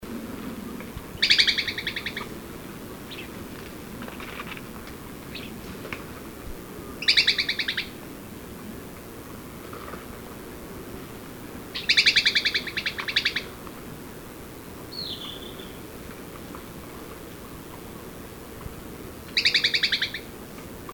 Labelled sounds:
Zeledon's Antbird (Percnostola zeledoni)
- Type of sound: alarm call
- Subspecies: berlepschi
- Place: Guayas: 13.5 km N Salanguillo, Ecuador
- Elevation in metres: 620
- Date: 1992-07-17